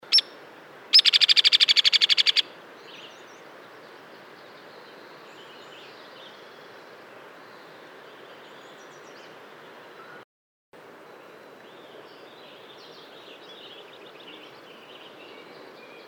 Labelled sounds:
Hairy Woodpecker (Leuconotopicus villosus)
- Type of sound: call, some soft foraging sounds
- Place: Granite Springs Rd, meadow below road, El Dorado County, California, United States
- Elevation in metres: 1700
- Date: 2019-06-24 07:09